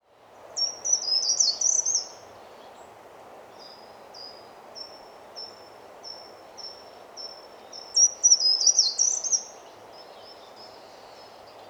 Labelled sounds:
Short-toed Treecreeper (Certhia brachydactyla)
- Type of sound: call, song
- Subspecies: harterti
- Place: Pozantı, Adana, Turkey
- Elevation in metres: 1700
- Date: 2020-12-17 11:00
- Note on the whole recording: Same bird as XC611458. High-pass filtered (1000Hz, 6dB). r-05 + pro-mini